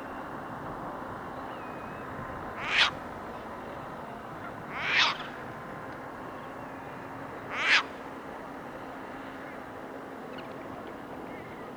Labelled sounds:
Caspian Tern (Hydroprogne caspia)
- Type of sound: call
- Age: adult
- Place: Dahab, South Sinai Governorate, Lagoon and surrounding wasteland, Egypt
- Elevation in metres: 10
- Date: 2024-03-06 17:26
- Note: A regular visitor at the lagoon